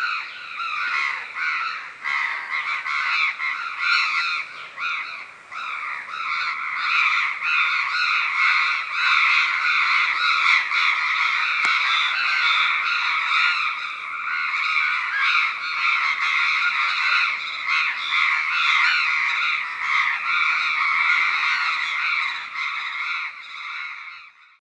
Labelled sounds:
House Crow (Corvus splendens)
- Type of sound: call